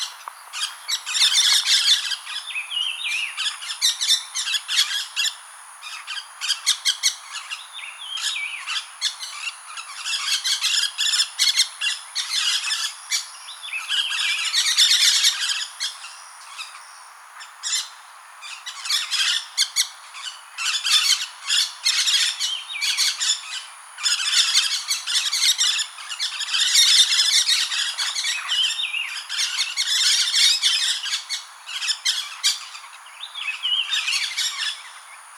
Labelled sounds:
Painted Parakeet (Pyrrhura picta)
- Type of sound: call
- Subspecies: eisenmanni
- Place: Panama Flores, Panama
- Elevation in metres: 300
- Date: 2012-07-14